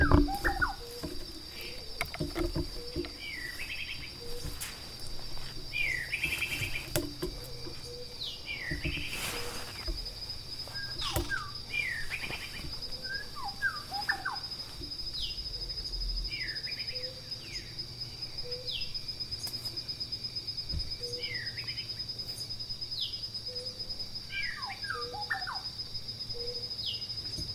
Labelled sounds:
Black-bellied Wren (Pheugopedius fasciatoventris)
- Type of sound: duet, song
- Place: Guaduas, Cundinamarca, Colombia
- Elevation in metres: 1400
- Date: 2017-02-13 07:00
- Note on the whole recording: Same duet that in rc XC361180, but closer and longer. Recording distance was 5 meters